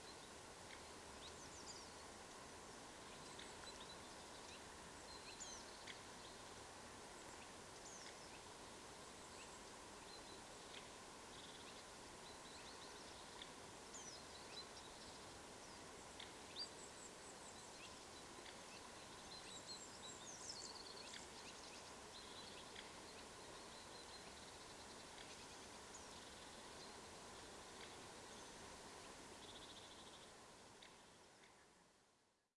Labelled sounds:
Red-throated Pipit (Anthus cervinus)